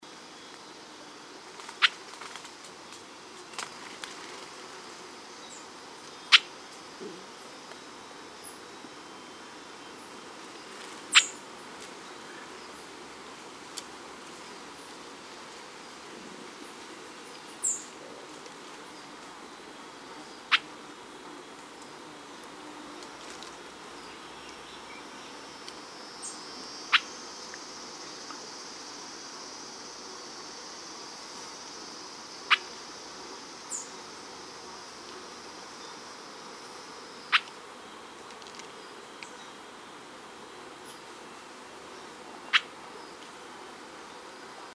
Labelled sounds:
Diademed Tanager (Stephanophorus diadematus)
- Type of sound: call
- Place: Itatiaia National Park. Agulhas Negras road, Brazil
- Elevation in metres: 1850
- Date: 2001-03-17 09:40